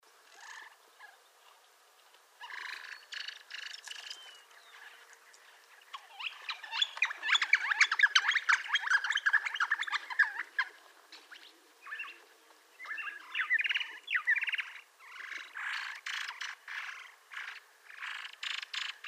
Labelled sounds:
Curve-billed Thrasher (Toxostoma curvirostre)
- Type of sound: call, song
- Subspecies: palmeri
- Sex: male, uncertain
- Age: adult, uncertain
- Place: Ajo Mountain Drive, Organ Pipe Cactus N.M., Pima County, Arizona, United States
- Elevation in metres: 700
- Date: 2019-02-27 17:00
- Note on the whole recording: many excerpts with interval altered from a flicker recording of up to three Curve-billed Thrahsers churring and giving song phrases; the second half roughly mostly one bird from on top of a 7 m saguaro; some parts good, but messy recording